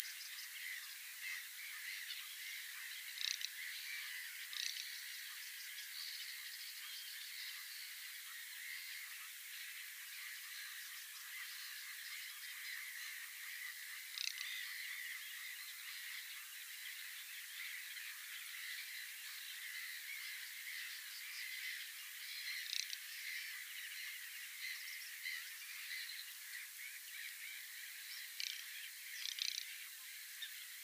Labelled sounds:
Garganey (Spatula querquedula)
- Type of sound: song
- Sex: male
- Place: Eelderwolde, Tynaarlo, Drenthe, Netherlands
- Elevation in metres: 0
- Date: 2016-05-23 00:43
- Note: two males calling at night